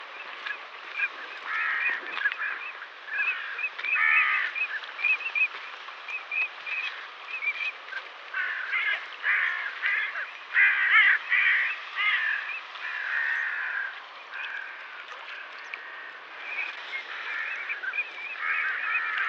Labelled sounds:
Eurasian Teal (Anas crecca)
- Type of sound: call
- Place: Lingé, Indre, Centre-Val de Loire, France
- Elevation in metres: 90
- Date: 2021-01-16 10:00